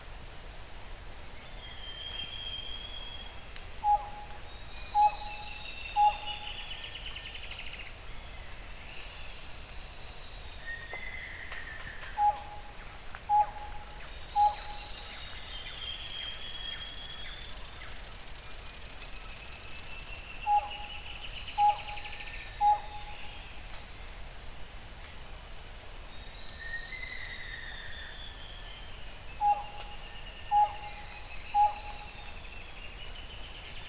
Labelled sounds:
Amazonian Antpitta (Hylopezus berlepschi)
- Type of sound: song
- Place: Carajás, Salobo area, Pará, Brazil
- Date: 2005-01-19 09:00
- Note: ID certainty 100%. (Archiv. tape 356 side A track 2 seq. A)